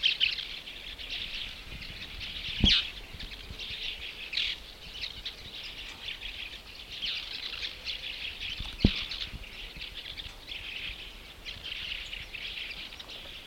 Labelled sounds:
South African Cliff Swallow (Petrochelidon spilodera)
- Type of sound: call